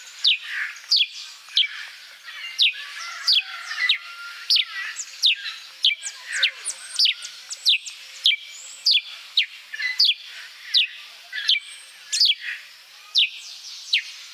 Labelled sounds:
Northern Grey-headed Sparrow (Passer griseus)
- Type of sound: song